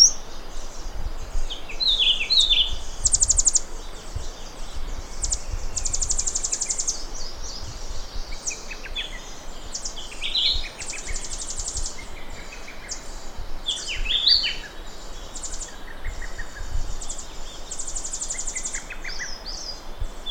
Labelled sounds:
Bianchi's Warbler (Phylloscopus valentini)